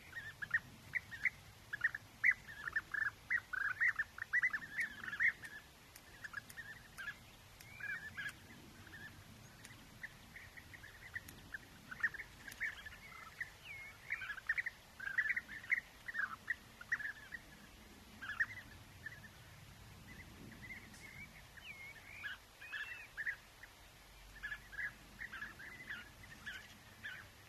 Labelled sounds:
European Bee-eater (Merops apiaster)